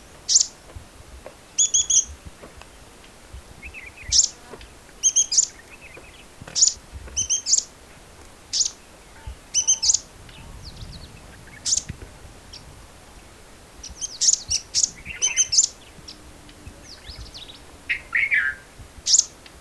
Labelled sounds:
Rufous-fronted Prinia (Prinia buchanani)
- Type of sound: call